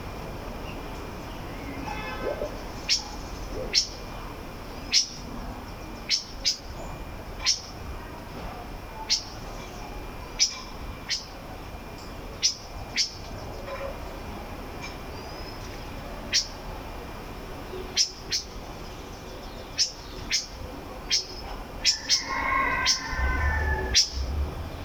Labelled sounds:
Compact Weaver (Ploceus superciliosus)
- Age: adult
- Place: Gwarinpa Estate, Abuja, Federal Capital Territory, Nigeria
- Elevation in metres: 460
- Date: 2020-12-11 09:30